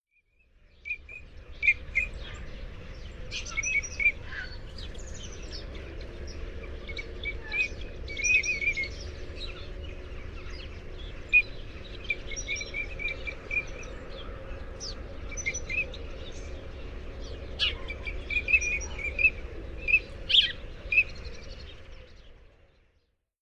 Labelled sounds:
Eurasian Teal (Anas crecca)
- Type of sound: call
- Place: Pla d'Urgell (near Vila-sana), Lleida, Catalunya, Spain
- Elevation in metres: 240
- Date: 2020-01-18 8:29